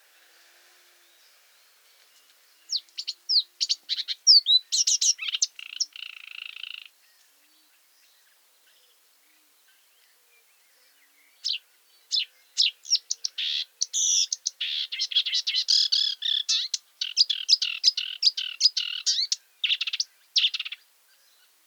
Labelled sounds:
Marsh Warbler (Acrocephalus palustris)
- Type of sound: song
- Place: Vorpommern-Greifswald (near Mesekenhagen), Mecklenburg-Vorpommern, Germany
- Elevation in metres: 0
- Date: 2021-06-14 21:50
- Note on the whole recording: bird sat on top of the reed, about 10m away; Tascam DR-100 MKiii + 40cm parabola; wav: 48 kHz 24 bit; 4m20s; mp3: 320 kbps; HP 1000Hz 12dB; 4m20s